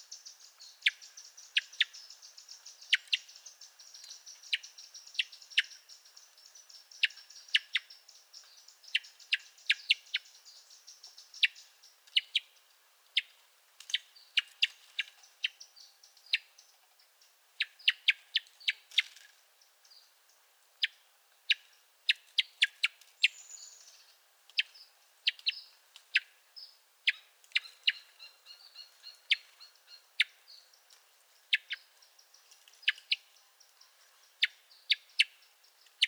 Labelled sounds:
Hermit Thrush (Catharus guttatus)
- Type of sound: call